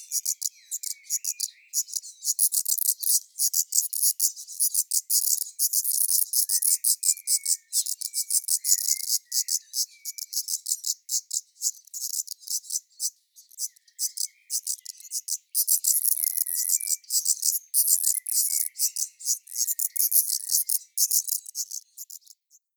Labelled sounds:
Black Redstart (Phoenicurus ochruros)
- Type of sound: begging call